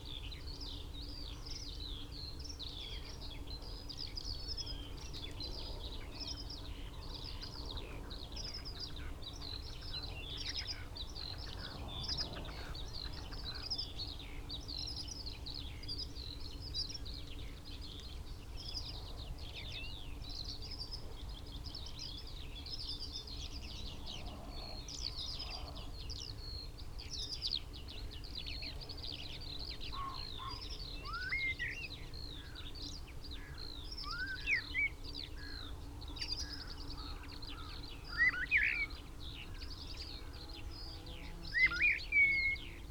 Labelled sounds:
Eurasian Skylark (Alauda arvensis)